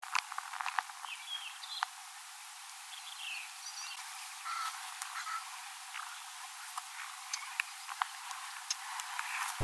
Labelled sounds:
Common Pheasant (Phasianus colchicus)
- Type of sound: song
- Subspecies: zerafschanicus
- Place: Karaulbazar District, Bukhara Province, Uzbekistan
- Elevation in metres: 220
- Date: 2014-05-08 07:30